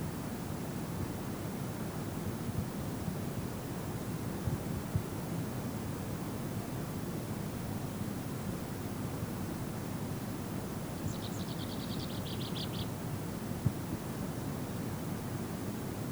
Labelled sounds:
Greenish Yellow Finch (Sicalis olivascens)
- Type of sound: song